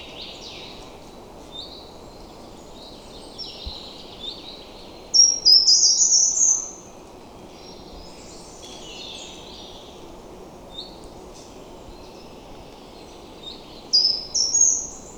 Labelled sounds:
Short-toed Treecreeper (Certhia brachydactyla)